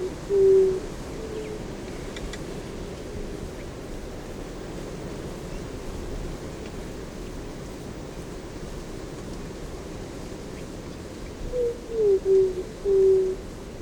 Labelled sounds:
Caribbean Dove (Leptotila jamaicensis)
- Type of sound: song